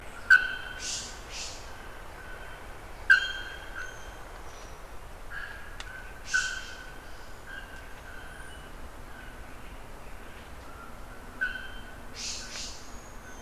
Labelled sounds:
Bare-throated Bellbird (Procnias nudicollis)
- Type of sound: ID certainty 100%. (Archiv. tape 336 side B track 1 seq. A)